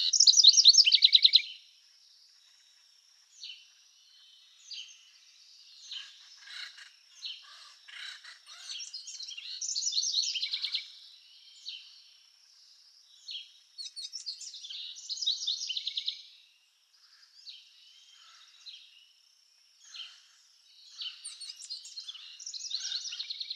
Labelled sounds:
House Wren (Troglodytes aedon)
- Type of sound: song